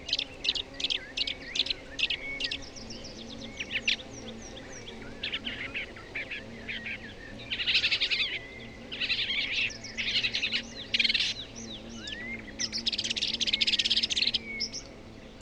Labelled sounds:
Red-backed Shrike (Lanius collurio)
- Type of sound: song